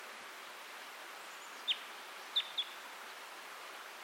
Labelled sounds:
Red Crossbill (Loxia curvirostra)
- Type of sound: call, flight call
- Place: West Fork-Mt. Baldy Trail, Apache National Forest, Apache County, Arizona, United States
- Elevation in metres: 2900
- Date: 2014-09-02 10:00
- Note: Same flock as XC354367 and XC354374. Spectrogram from this clip shows the birds to be Type 2